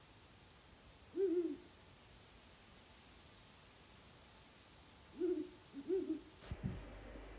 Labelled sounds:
Ural Owl (Strix uralensis)
- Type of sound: song
- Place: Skellefteå Municipality, Västerbottens län, Sweden
- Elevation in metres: 140
- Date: 2021-08-20 22:00